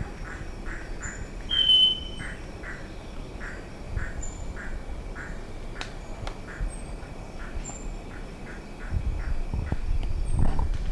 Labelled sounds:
Southern Nightingale-Wren (Microcerculus marginatus)
- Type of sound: song